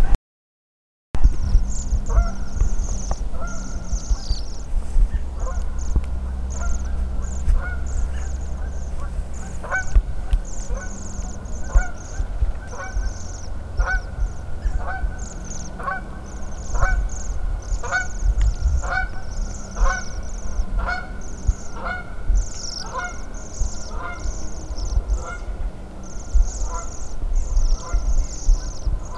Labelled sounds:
Bohemian Waxwing (Bombycilla garrulus)
- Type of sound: song